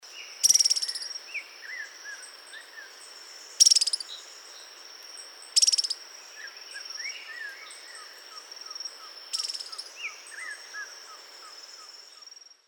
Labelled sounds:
Scaled Antbird (Drymophila squamata)
- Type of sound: ST4 fast trill
- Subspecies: stictocorypha
- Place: Serra do Mar State Park. Corisco trail, Brazil
- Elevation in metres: 150
- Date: 2003-11-11 09:25